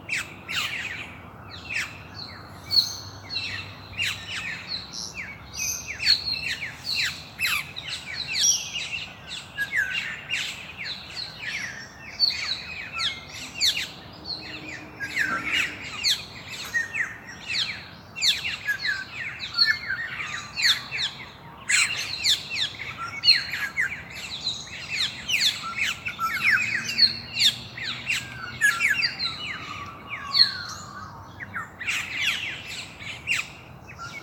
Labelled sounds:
Australasian Figbird (Sphecotheres vieilloti)
- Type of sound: song